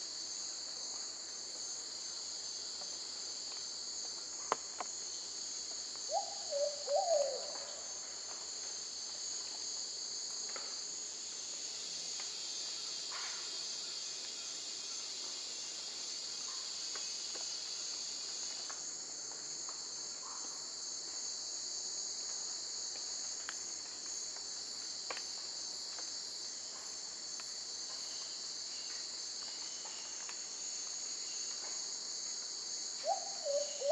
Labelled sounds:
Plumbeous Pigeon (Patagioenas plumbea)
- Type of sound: song